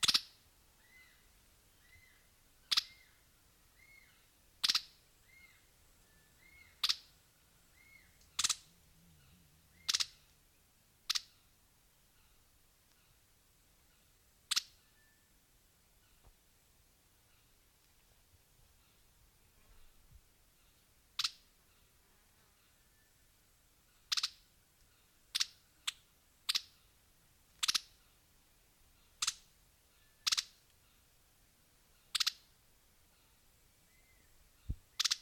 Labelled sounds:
White-chinned Woodcreeper (Dendrocincla merula)